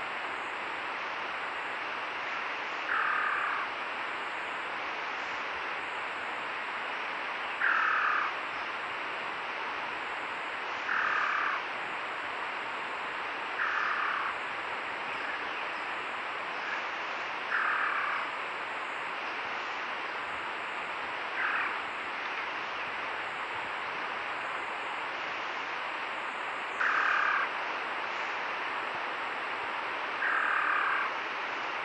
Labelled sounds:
Black-throated Trogon (Trogon rufus)